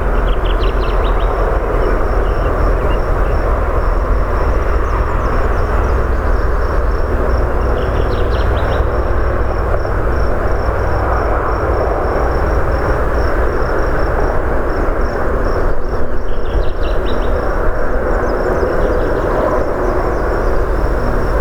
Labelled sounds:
Kirtland's Warbler (Setophaga kirtlandii)